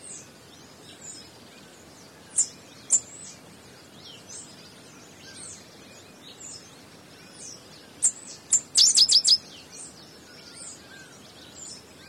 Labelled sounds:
Pale-headed Brushfinch (Atlapetes pallidiceps)
- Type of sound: subsong